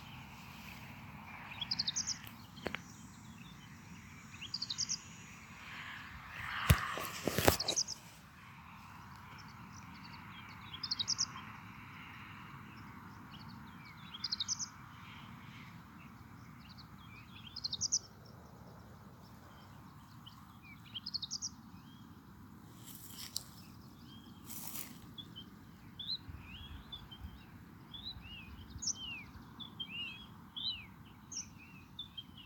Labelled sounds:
Horsfield's Bush Lark (Mirafra javanica)
- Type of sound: dawn song